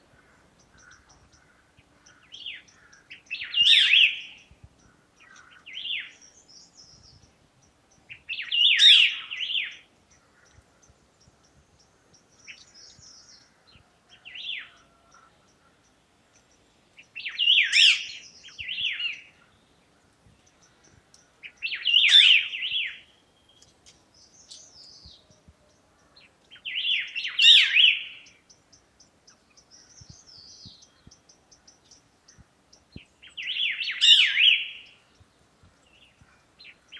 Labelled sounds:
Variegated Laughingthrush (Trochalopteron variegatum)
- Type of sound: call